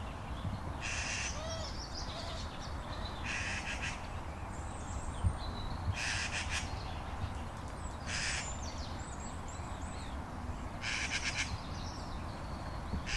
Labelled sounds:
Eurasian Magpie (Pica pica)
- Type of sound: call